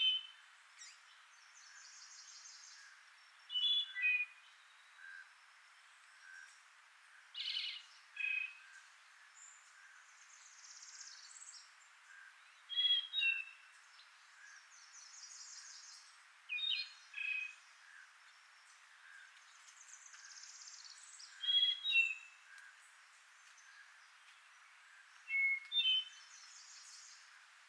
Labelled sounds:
Speckled Nightingale-Thrush (Catharus maculatus)
- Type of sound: song